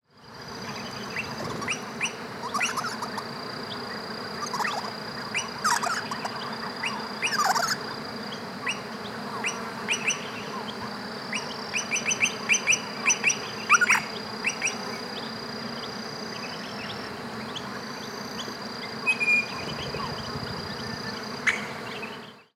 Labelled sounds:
Eastern Rosella (Platycercus eximius)
- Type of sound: call
- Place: Bimbi, New South Wales, Australia
- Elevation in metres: 480
- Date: 2021-10-08 17:00